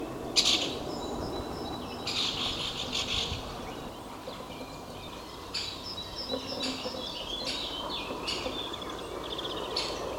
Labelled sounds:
Great Spotted Woodpecker (Dendrocopos major)
- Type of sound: call, song
- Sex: female, male
- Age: adult
- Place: Ménil, Mayenne, Pays de la Loire, France
- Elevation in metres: 40
- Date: 2021-03-30 15:30